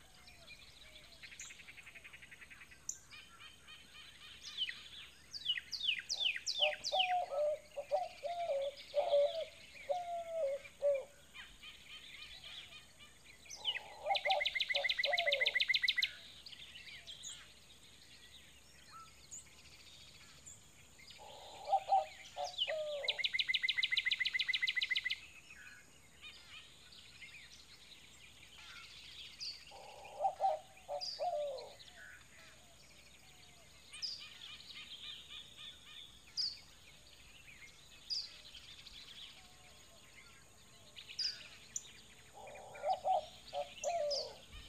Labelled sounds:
White-winged Dove (Zenaida asiatica)
- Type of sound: song